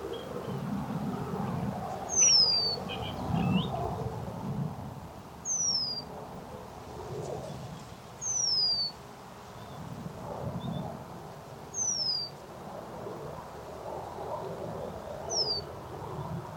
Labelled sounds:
Eurasian Penduline Tit (Remiz pendulinus)
- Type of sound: call